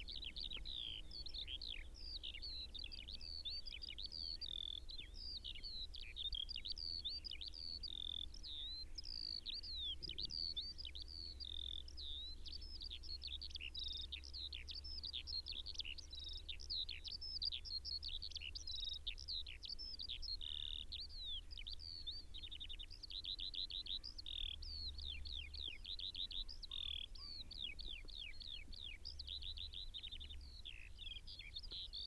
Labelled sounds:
Eurasian Skylark (Alauda arvensis)
- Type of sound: song